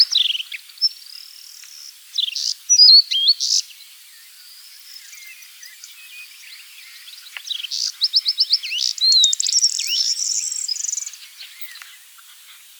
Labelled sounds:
European Stonechat (Saxicola rubicola)
- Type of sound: song
- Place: Montaud, Hérault, Occitanie, France
- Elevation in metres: 120
- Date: 2017-05-27 19:00